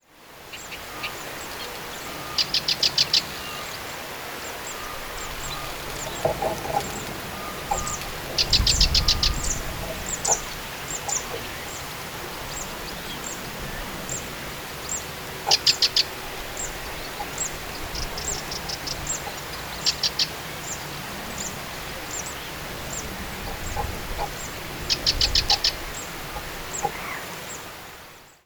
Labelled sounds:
Sardinian Warbler (Curruca melanocephala)
- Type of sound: call
- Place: Marjal dels Moros (Sagunt), Valencia, Comunidad Valenciana, Spain
- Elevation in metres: 0
- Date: 2020-06-23 12:21